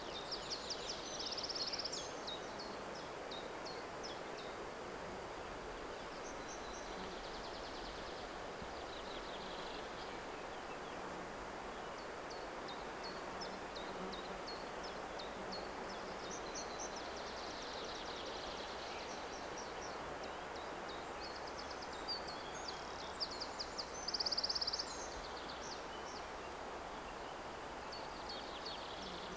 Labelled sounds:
Tree Pipit (Anthus trivialis)
- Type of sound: song